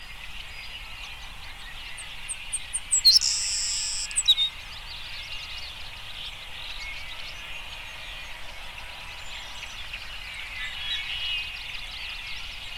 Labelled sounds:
Savannah Sparrow (Passerculus sandwichensis)